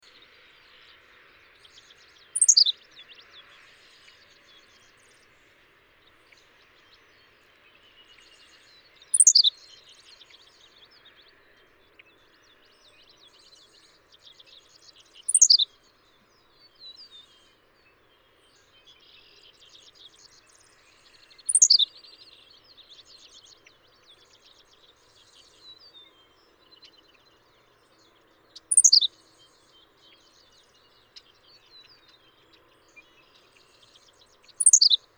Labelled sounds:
Henslow's Sparrow (Centronyx henslowii)
- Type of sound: song
- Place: Sauer Prairie Kame Forest Preserve, Kane County, Illinois, United States
- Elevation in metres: 220
- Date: 2020-06-11 05:56
- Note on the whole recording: Perched ~0.5m above ground and ~8m from the microphone